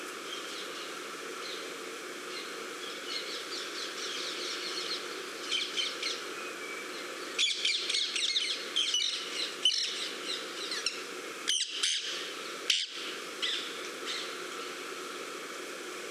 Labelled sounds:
Rose-ringed Parakeet (Psittacula krameri)
- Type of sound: flight call
- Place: Montpellier, Hérault, Languedoc-Roussillon, France
- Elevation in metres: 50
- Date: 2020-04-05 08:05